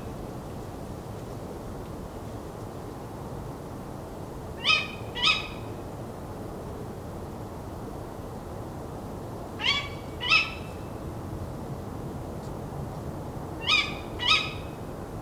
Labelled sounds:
Tawny Owl (Strix aluco)
- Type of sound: call